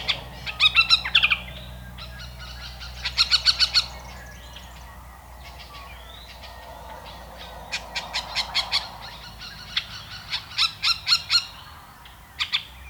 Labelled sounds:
Purple-gaped Honeyeater (Lichenostomus cratitius)